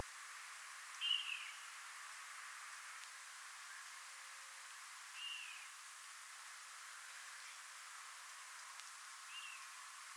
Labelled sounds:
Water Rail (Rallus aquaticus)
- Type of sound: flight call
- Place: Maarn, Utrechtse Heuvelrug, Utrecht, Netherlands
- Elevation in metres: 10
- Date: 2018-05-12 02:30